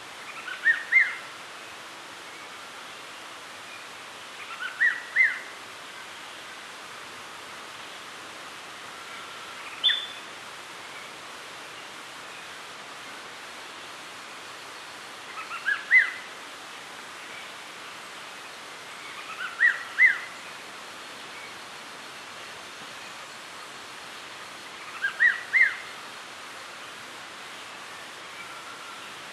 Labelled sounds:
Greyish Mourner (Rhytipterna simplex)